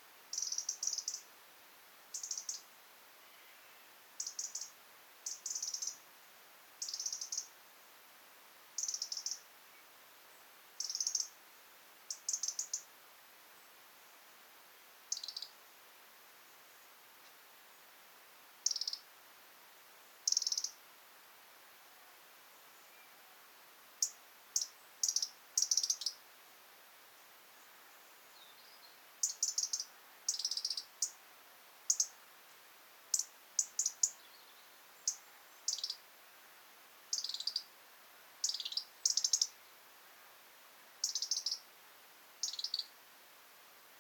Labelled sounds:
European Robin (Erithacus rubecula)
- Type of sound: call